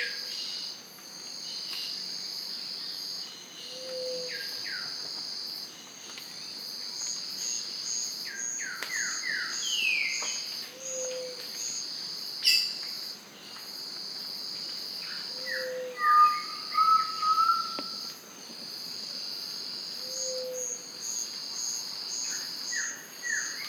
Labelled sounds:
Undulated Tinamou (Crypturellus undulatus)
- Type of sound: song